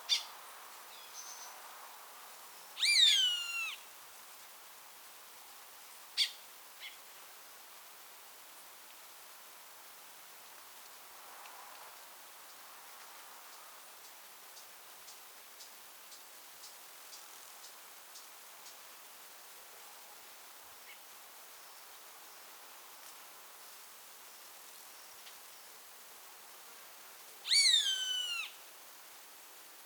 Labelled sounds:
Roadside Hawk (Rupornis magnirostris)
- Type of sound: song